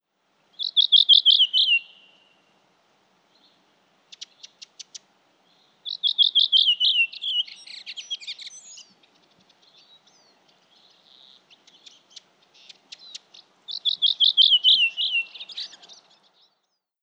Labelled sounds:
Redwing (Turdus iliacus)
- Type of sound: song
- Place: Umeå stad, Västerbottens län, Sweden
- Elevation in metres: 10
- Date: 2021-05-08 19:00